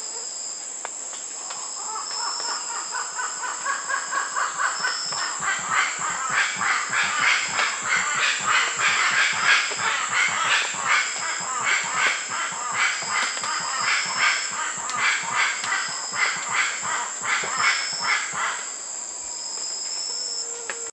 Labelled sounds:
Invisible Rail (Habroptila wallacii)
- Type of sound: song